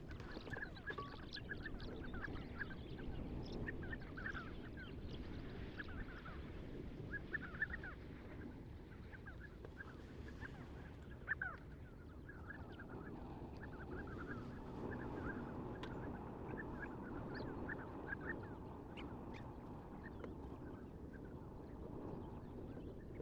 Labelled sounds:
Spotted Sandgrouse (Pterocles senegallus)
- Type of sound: flight call
- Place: Dubai, United Arab Emirates
- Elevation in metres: 70
- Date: 2022-11-03 07:30